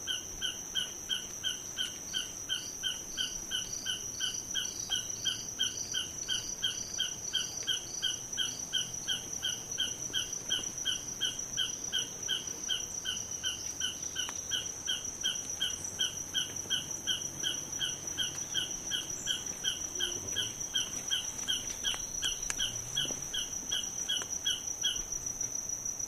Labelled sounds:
Narino Tapaculo (Scytalopus vicinior)
- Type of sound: song